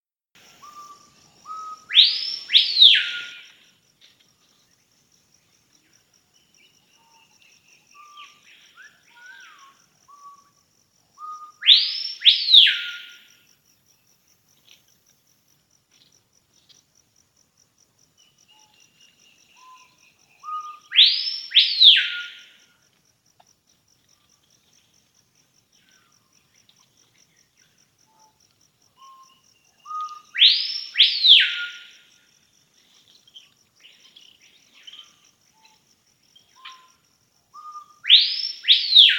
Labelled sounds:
Screaming Piha (Lipaugus vociferans)
- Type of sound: song
- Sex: male
- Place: Ramal do Noca, Rio Branco, Acre, Brazil
- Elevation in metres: 200
- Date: 2018-07-31 10:00